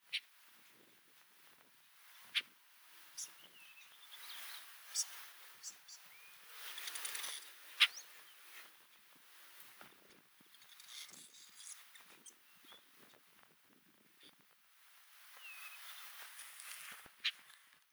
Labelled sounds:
Little Weaver (Ploceus luteolus)
- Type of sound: call, song
- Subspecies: luteolus
- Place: Kayane, Diourbel Region, Senegal
- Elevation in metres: 30
- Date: 2019-05-11 11:00